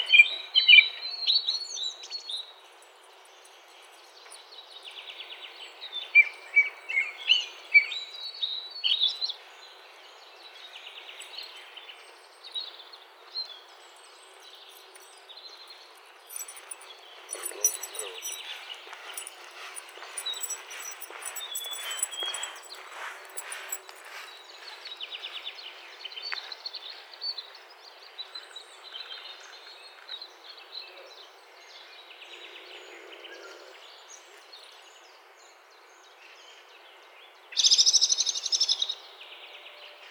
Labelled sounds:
Song Thrush (Turdus philomelos)
- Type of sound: song